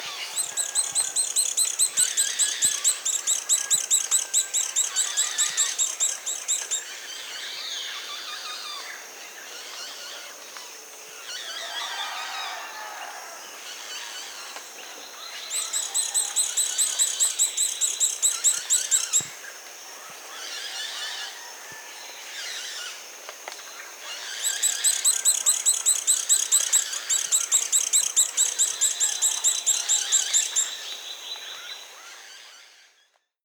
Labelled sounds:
Shining-green Hummingbird (Chrysuronia goudoti)
- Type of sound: song
- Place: Mana Dulce, Cundinamarca, Colombia
- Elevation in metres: 380
- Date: 2020-06-15 06:00
- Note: same ind. as XC568693